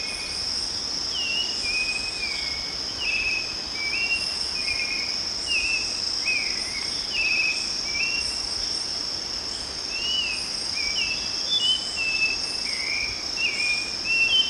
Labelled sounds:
Dagua Thrush (Turdus daguae)
- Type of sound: song